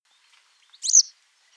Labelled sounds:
Western Yellow Wagtail (Motacilla flava)
- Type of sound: call, flight call
- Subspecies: feldegg
- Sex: female
- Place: Rogliano, Haute-Corse, Corse, France
- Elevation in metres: 0
- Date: 2019-04-12 07:00